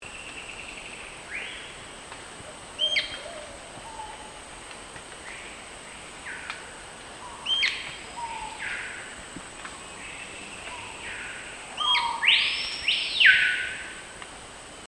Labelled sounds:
Amazonian Royal Flycatcher (Onychorhynchus coronatus)
- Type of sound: call
- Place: Cristalino Jungle Lodge-Torre 2, Alta Floresta, Mato Grosso, Brazil
- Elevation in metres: 280
- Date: 2018-10-29 10:00
- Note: About 40ft away in clearing amidst terra firme forest